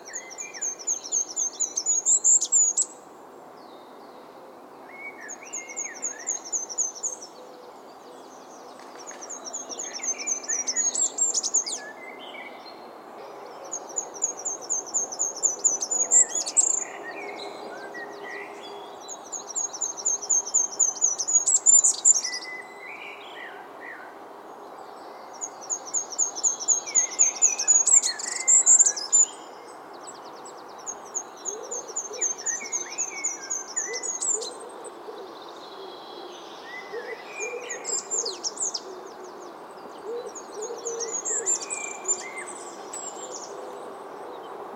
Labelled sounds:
Goldcrest (Regulus regulus)
- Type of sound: song